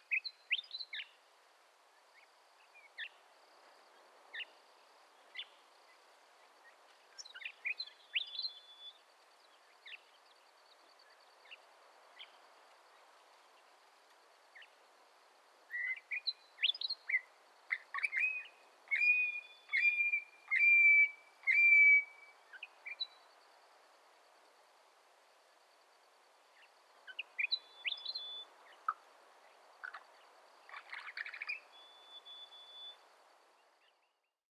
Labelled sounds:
Spiny-cheeked Honeyeater (Acanthagenys rufogularis)
- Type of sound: song